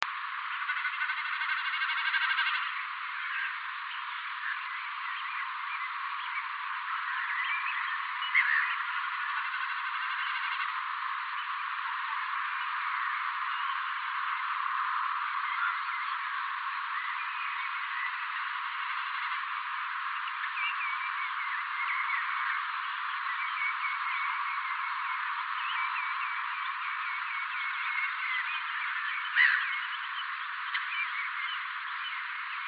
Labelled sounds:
Common Snipe (Gallinago gallinago)
- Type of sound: display flight
- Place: Saltfjärden, Kirkkonummi, Uusimaa, Finland
- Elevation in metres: 10
- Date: 2015-04-30 19:32